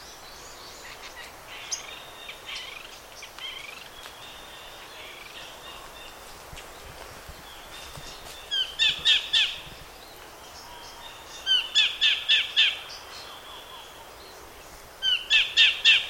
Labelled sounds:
Collared Kingfisher (Todiramphus chloris)
- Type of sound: call